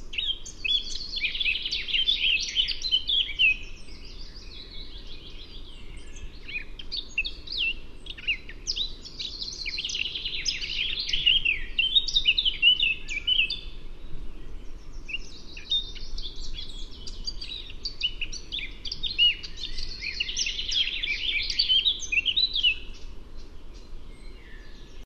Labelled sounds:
Eurasian Blackcap (Sylvia atricapilla)
- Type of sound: song